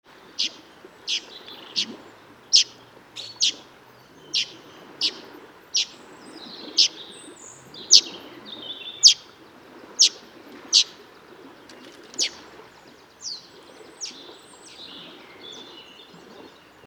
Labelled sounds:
Common Reed Bunting (Emberiza schoeniclus)
- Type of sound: alarm call
- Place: Kråks skjutfält, Karlsborg, Västergötland, Sweden
- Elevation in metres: 100
- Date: 2012-04-15 11:44